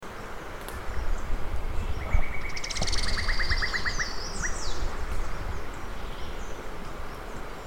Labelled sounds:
Short-tailed Antthrush (Chamaeza campanisona)
- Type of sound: song
- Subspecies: tshororo
- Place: Forestal Belga (Cruce Caballero), San Pedro, Misiones, Argentina
- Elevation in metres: 420
- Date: 2019-10-10 10:00